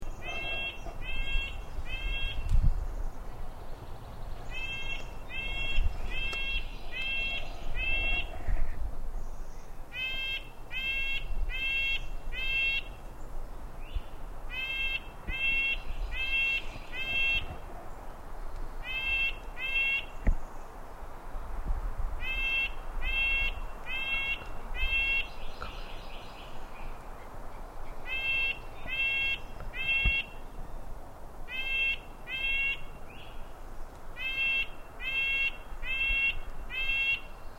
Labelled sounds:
Red-breasted Nuthatch (Sitta canadensis)
- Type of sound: call
- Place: Brewster, Barnstable, Massachusetts, United States
- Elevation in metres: 20
- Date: 2012-05-12 09:30